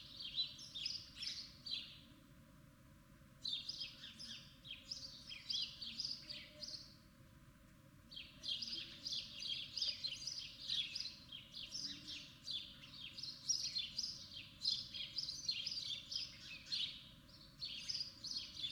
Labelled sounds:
House Sparrow (Passer domesticus)